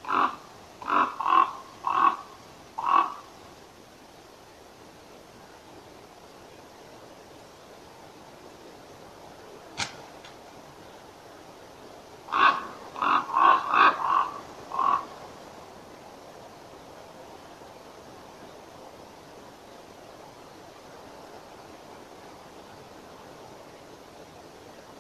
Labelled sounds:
Northern Raven (Corvus corax)
- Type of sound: call